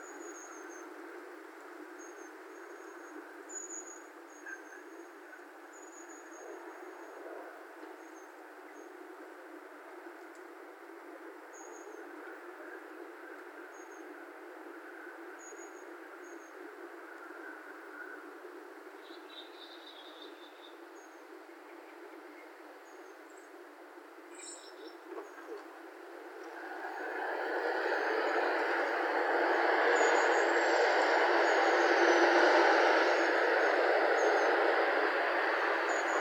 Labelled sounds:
Long-tailed Tit (Aegithalos caudatus)